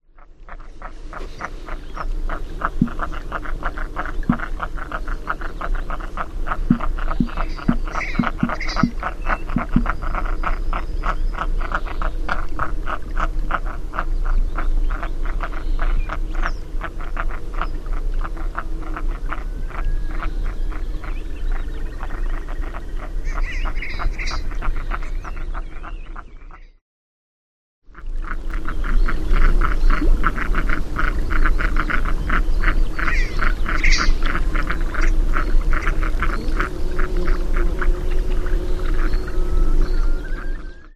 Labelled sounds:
Red-breasted Merganser (Mergus serrator)
- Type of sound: call
- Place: Luspebryggan, Jokkmokk Municipality, Norrbottens län, Sweden
- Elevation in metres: 380
- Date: 2020-06-13 08:00